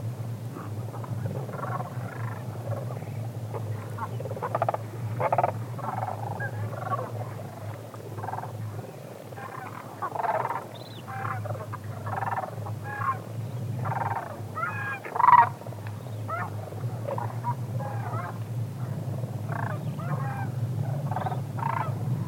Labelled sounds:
Sandhill Crane (Antigone canadensis)
- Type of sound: call